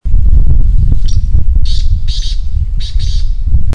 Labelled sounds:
Black Francolin (Francolinus francolinus)
- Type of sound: song
- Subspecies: melanonotus
- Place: Manas National Park, Assam, India
- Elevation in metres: 70
- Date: 2017-03-13 08:03